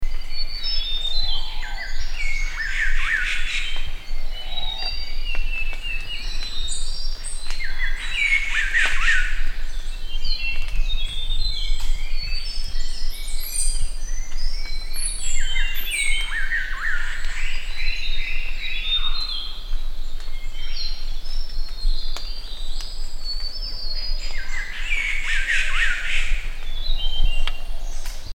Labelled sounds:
Malia (Malia grata)
- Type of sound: call
- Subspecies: stresemanni
- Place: Sulawesi, Lore Lindu, Danau Tambing, Indonesia
- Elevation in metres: 1700
- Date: 2011-08-09 07:00